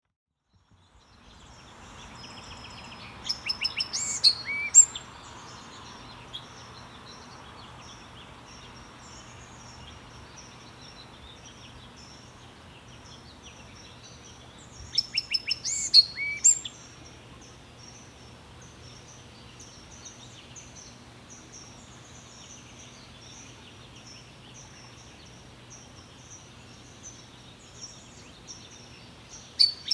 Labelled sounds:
Song Sparrow (Melospiza melodia)
- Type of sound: song
- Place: Moraga, Contra Costa County, California, United States
- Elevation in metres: 150
- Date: 2014-05-04 06:00
- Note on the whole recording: Odd, sour-sounding song phrases. I returned 5 years later, heard a similar sour song in the same location